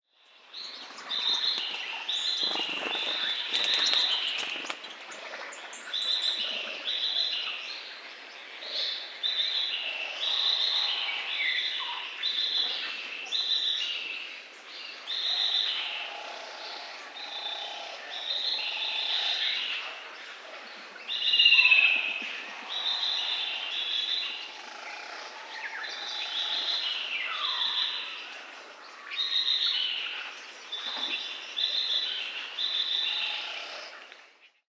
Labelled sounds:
Australian Logrunner (Orthonyx temminckii)
- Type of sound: song
- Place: Enfield State Forest, New South Wales, Australia
- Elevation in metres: 1100
- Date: 2020-06-26 07:00